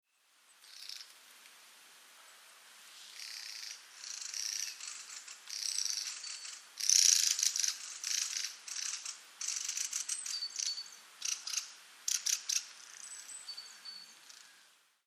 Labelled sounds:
Mistle Thrush (Turdus viscivorus)
- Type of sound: alarm call, call, flight call
- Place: Eriskircher Ried Friedrichshafen, Germany
- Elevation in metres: 400
- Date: 2013-01-20 13:30